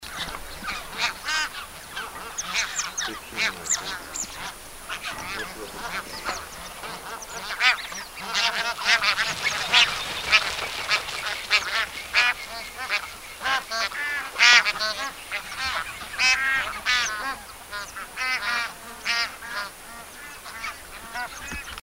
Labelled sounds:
Bar-headed Goose (Anser indicus)
- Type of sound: call
- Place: Kaziranga National Park, Sohola Beel, Assam, India
- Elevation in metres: 90
- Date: 2012-11-24 10:30
- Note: Large numbers of these geese were seen here. Several birds foraging in the muddy grass then taking flight